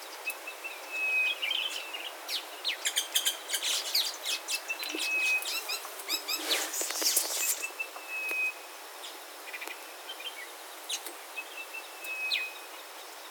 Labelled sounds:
Orange-breasted Bushshrike (Chlorophoneus sulfureopectus)
- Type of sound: song
- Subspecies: similis
- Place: Meru National Park, Meru County, Kenya
- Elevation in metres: 650
- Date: 2024-03-09 09:09